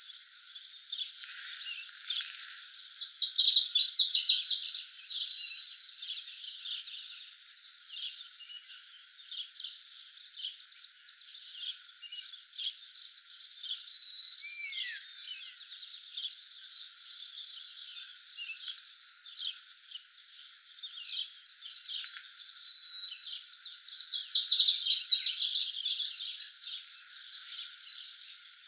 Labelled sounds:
Lazuli Bunting (Passerina amoena)
- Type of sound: call, song
- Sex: male
- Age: adult
- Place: Myrtle Point, Coos County, Oregon, United States
- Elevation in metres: 10
- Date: 2021-05-06 10:43